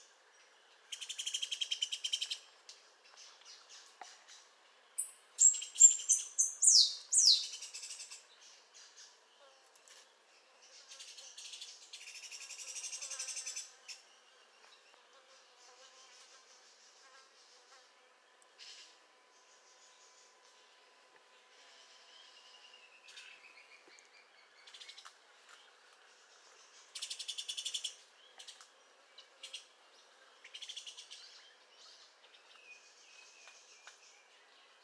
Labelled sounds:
Red-crowned Ant Tanager (Habia rubica)
- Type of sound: call